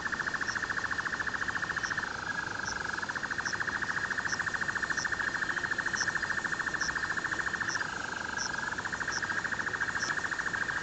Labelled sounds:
Square-tailed Nightjar (Caprimulgus fossii)
- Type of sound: song